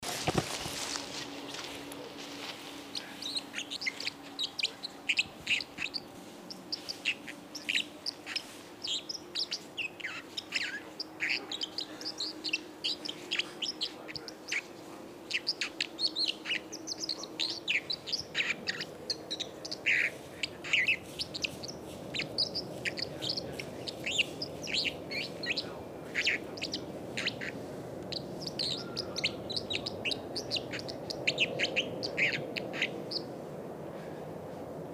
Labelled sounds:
White-throated Dipper (Cinclus cinclus)
- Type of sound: song
- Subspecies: cinclus
- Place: Verdeelvijver Amsterdamse Waterleidingduinen, Netherlands
- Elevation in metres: 11
- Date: 2010-11-28 12:57
- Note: long-staying wintering bird from the north, same bird as previous recording